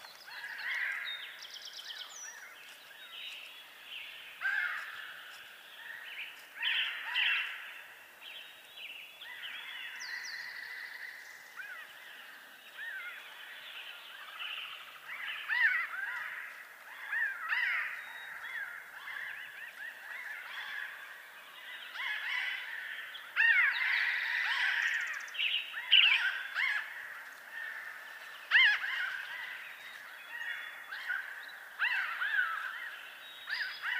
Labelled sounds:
Pinyon Jay (Gymnorhinus cyanocephalus)